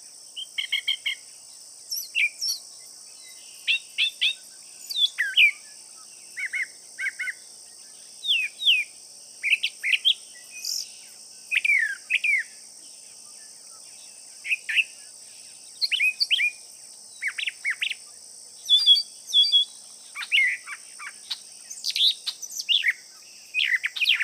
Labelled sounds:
Brown Thrasher (Toxostoma rufum)
- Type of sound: song